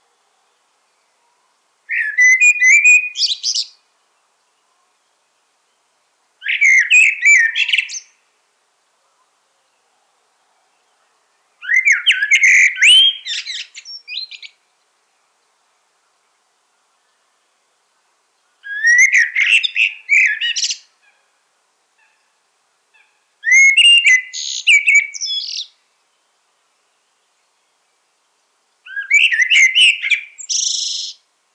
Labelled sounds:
Common Blackbird (Turdus merula)
- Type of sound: song